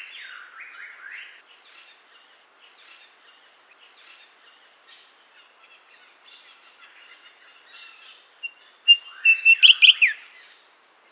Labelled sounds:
Grey-bellied Tesia (Tesia cyaniventer)
- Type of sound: song